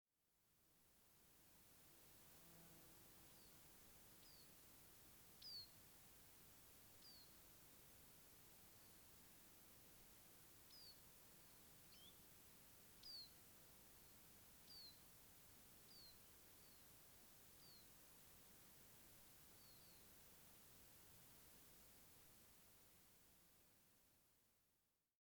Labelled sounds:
Eurasian Siskin (Spinus spinus)
- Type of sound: flight call
- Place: Rùm, Highland Council, Scotland, United Kingdom
- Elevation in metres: 10
- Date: 2021-07-08 05:08